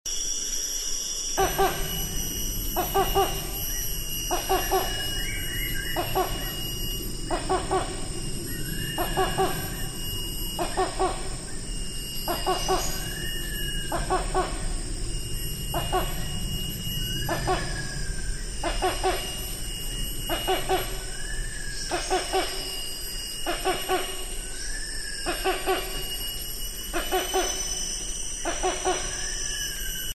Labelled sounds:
Wrinkled Hornbill (Rhabdotorrhinus corrugatus)
- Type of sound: call
- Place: Matan, West Kalimantan, Borneo, Indonesia
- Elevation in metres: 60
- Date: 1999-09-21